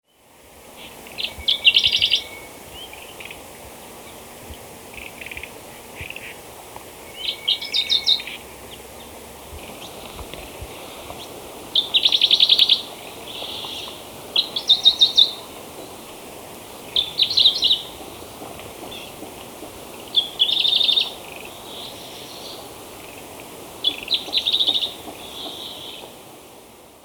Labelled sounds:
Grey-crowned Warbler (Phylloscopus tephrocephalus)
- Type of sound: song
- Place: Mount Victoria, Myanmar
- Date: 2003-12-30